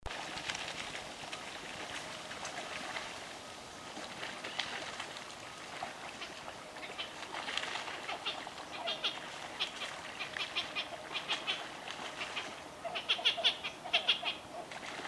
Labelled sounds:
Pied-billed Grebe (Podilymbus podiceps)
- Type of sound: call
- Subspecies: antarcticus
- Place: Las Mellizas Wetland, Los Angeles, Chile
- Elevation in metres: 300
- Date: 2010-02-24 10:30
- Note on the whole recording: Couple Call, Chilean name: Picurio